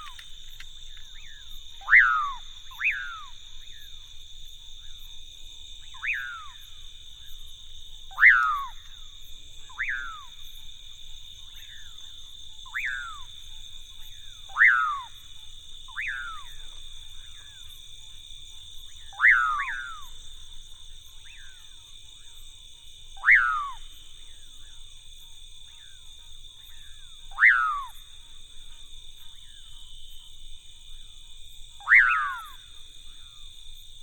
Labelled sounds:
Pauraque (Nyctidromus albicollis)
- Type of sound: song